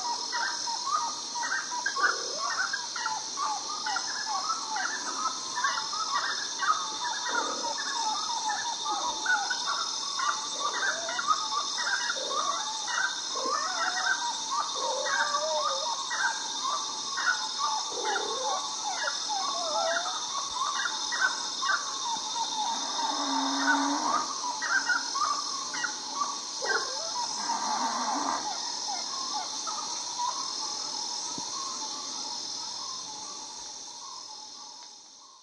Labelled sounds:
Starred Wood Quail (Odontophorus stellatus)
- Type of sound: song